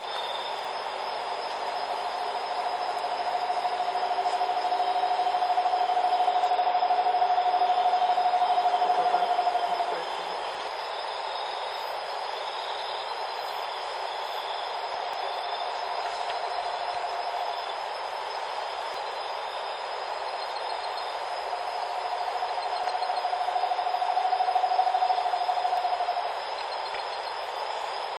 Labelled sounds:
Black-capped Screech Owl (Megascops atricapilla)
- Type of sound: song
- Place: Fazenda Angelim, Ubatuba SP, Brazil
- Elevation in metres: 30
- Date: 2016-07-10 20:45
- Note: Ave ouvida depois de algumas horas de caminhada na mata escura , estava na borda de mata , próxima ao riacho que corta a trilha . A pequena coruja permanecia o tempo todo oculta na densa vegetação de bambu-cipó , atravessando a estrada poucas vezes quando se executava o playback . Depois de muitos minutos a procurando com a lanterna, conseguimos entrar na mata fechada e visualizá-la à média-altura, na sub-copa de uma arvoreta, mas logo em seguida voou para mais baixo , cerca de 1,8 metros do chão, permitindo assim uma fotografia . Noite fria e estrelada de inverno